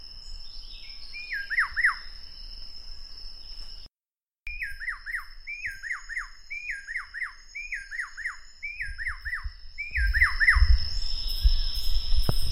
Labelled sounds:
Moustached Wren (Pheugopedius genibarbis)
- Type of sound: song
- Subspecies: genibarbis
- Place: Serra do Urubu, Pernambuco, Brazil
- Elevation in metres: 550
- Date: 2016-05-18 05:10
- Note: Bird foraging in top of 5 metre high bush. Seldom vocalized, had to wait 2 minutes until the first cut- and then another minute for the second